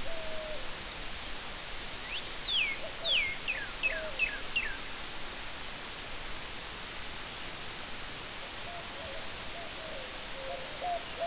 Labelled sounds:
Northern Cardinal (Cardinalis cardinalis)
- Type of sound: song